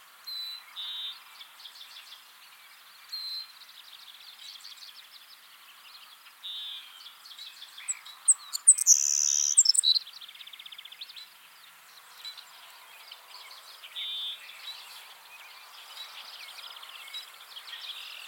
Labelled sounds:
Savannah Sparrow (Passerculus sandwichensis)
- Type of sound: song